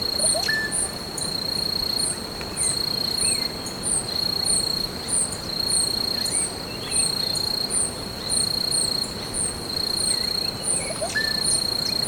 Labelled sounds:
Russet-backed Oropendola (Psarocolius angustifrons)
- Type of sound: song
- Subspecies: neglectus
- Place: Gachalá, Cundinamarca, Colombia
- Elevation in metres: 2100
- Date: 2018-05-05 17:14